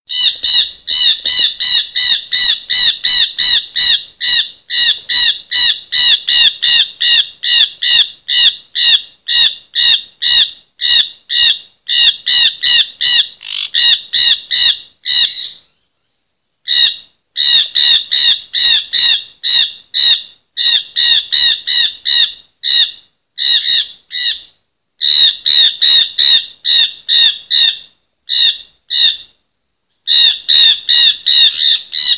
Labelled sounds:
Golden-capped Parakeet (Aratinga auricapillus)
- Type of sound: song
- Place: Poções, Bahia, Brazil
- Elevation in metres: 1000
- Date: 2016-10-26 06:00